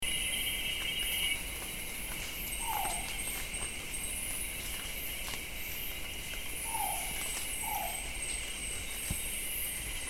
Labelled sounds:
Papuan Boobook (Ninox theomacha)
- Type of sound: song
- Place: Rondon Ridge, Mount Hagen, Dei District, Western Highlands Province, Papua New Guinea
- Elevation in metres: 1600
- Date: 2019-07-23 18:30